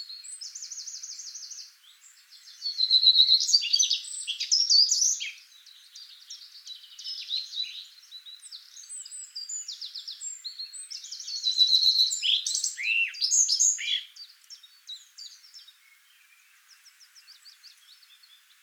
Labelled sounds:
Common Redstart (Phoenicurus phoenicurus)
- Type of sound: song